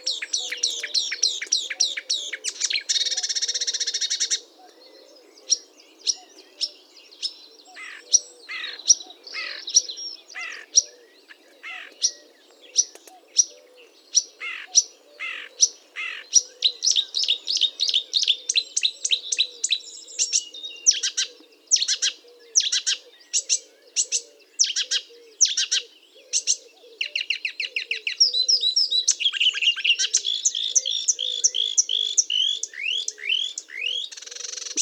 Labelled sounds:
Marsh Warbler (Acrocephalus palustris)
- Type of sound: song